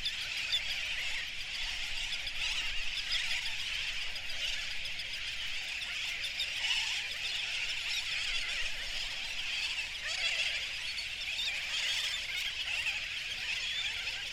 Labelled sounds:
Sooty Tern (Onychoprion fuscatus)
- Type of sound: call